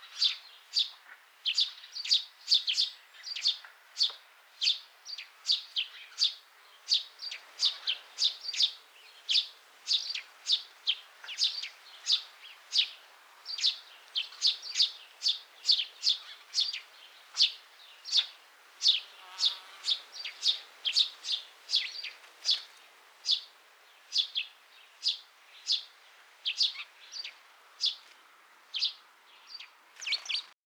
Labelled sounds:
Eurasian Tree Sparrow (Passer montanus)
- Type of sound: song